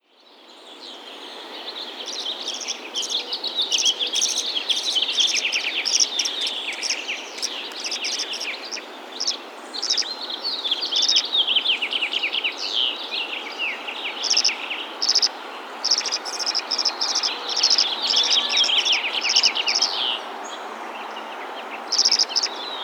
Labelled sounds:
Tree Swallow (Tachycineta bicolor)
- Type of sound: song
- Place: Morro Coast Audubon Society Sweet Springs Nature Preserve (near Baywood-Los Osos), San Luis Obispo County, California, United States
- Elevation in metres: 0
- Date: 2022-04-09 11:04